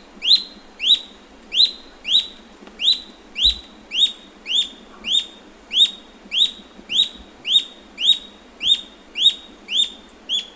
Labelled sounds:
Olivaceous Woodcreeper (Sittasomus griseicapillus)
- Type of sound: song